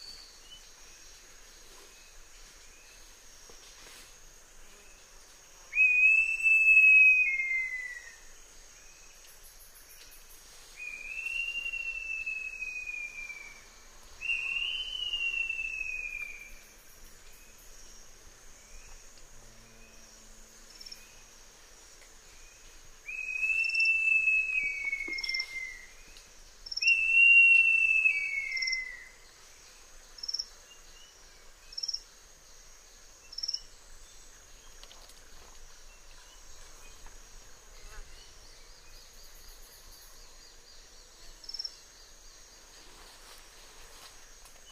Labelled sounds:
Long-tailed Hawk (Urotriorchis macrourus)
- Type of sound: call